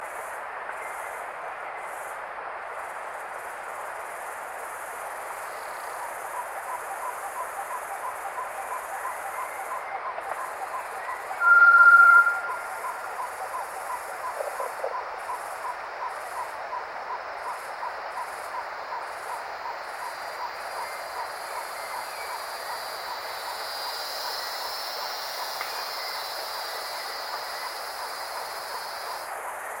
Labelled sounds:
Spot-winged Wood Quail (Odontophorus capueira)
- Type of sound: song
- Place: Maquiné, Rio Grande do Sul, Brazil
- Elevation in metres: 180
- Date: 2017-01-01 19:00